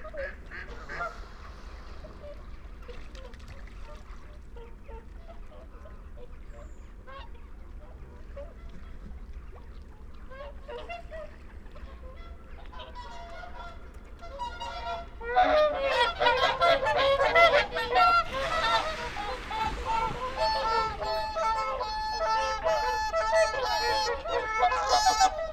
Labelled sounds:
Whooper Swan (Cygnus cygnus)